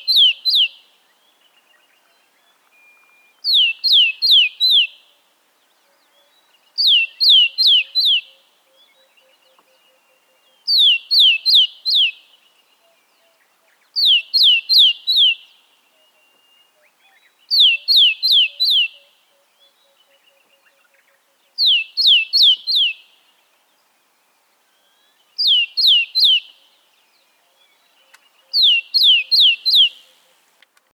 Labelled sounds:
White-browed Scrub Robin (Cercotrichas leucophrys)
- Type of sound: song